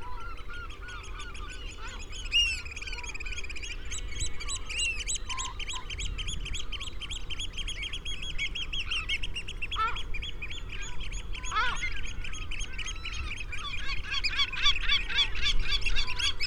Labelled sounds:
Eurasian Oystercatcher (Haematopus ostralegus)